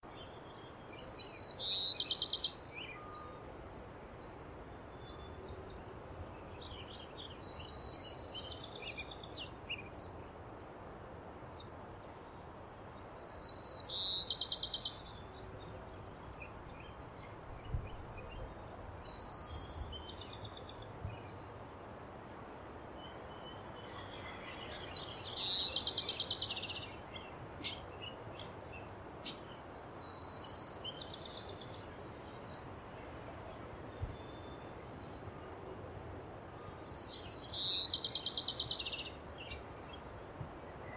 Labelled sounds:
White-crowned Sparrow (Zonotrichia leucophrys)
- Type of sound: song
- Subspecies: nuttalli
- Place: Half Moon Bay, San Mateo County, California, United States
- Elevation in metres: 10
- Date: 2018-05-12 08:00